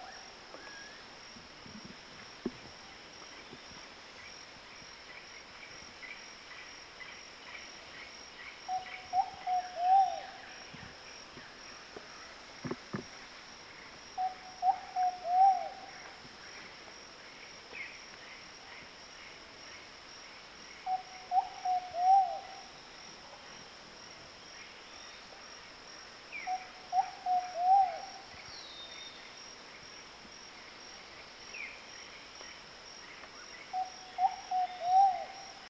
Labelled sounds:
Short-billed Pigeon (Patagioenas nigrirostris)
- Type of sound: song